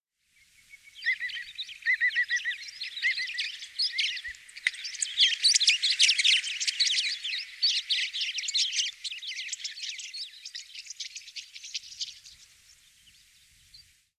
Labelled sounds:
Bright-rumped Yellow Finch (Sicalis uropigyalis)
- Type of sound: call
- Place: Junin Lake, Junín, Peru
- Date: 2008-08-01 08:00
- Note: ID certainty 100%. (Archiv. tape 535 side A track 68 seq. A)